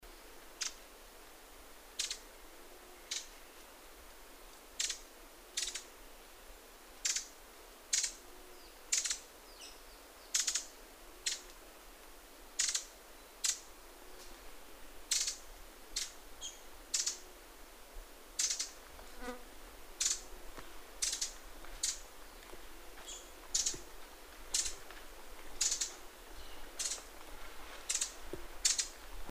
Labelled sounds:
White-breasted Wood Wren (Henicorhina leucosticta)
- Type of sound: call
- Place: Chan Chich lodge, Belize
- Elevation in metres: 140
- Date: 2019-03-07 11:30